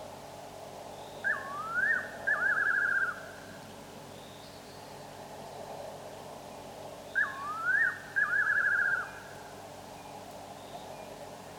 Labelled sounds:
Fiery-necked Nightjar (Caprimulgus pectoralis)
- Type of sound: call